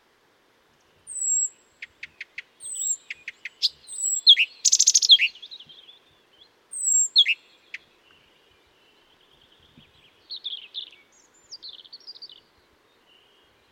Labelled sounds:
Blyth's Reed Warbler (Acrocephalus dumetorum)
- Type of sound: song